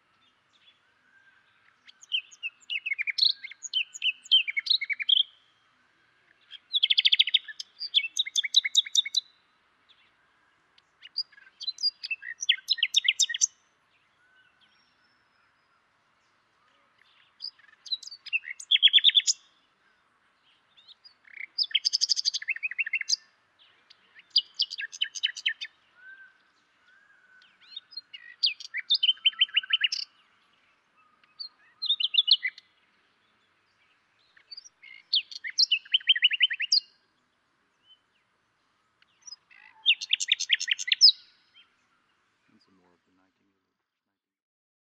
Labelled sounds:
Common Nightingale (Luscinia megarhynchos)